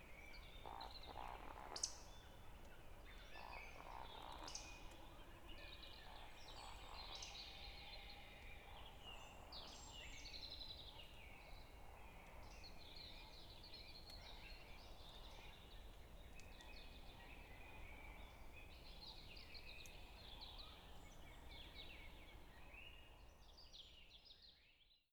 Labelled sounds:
Eurasian Woodcock (Scolopax rusticola)
- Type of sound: song